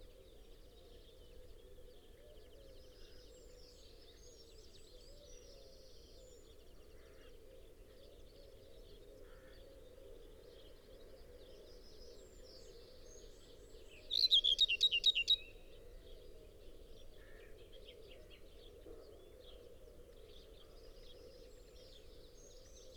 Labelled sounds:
Common Whitethroat (Curruca communis)